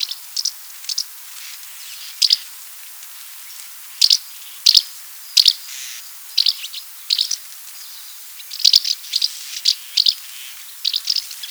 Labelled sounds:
Common House Martin (Delichon urbicum)